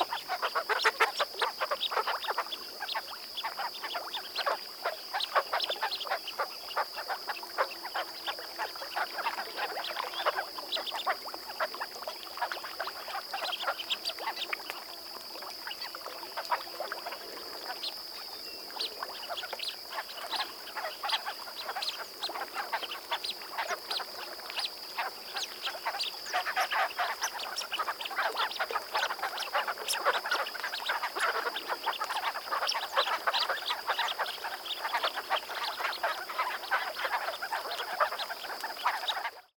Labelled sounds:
Blue-winged Teal (Spatula discors)
- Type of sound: call